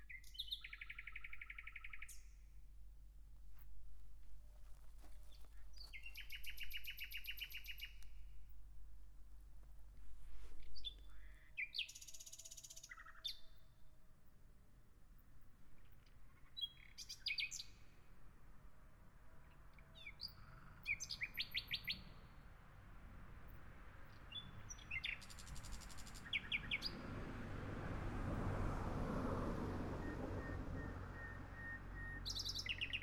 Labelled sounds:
Common Nightingale (Luscinia megarhynchos)
- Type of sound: song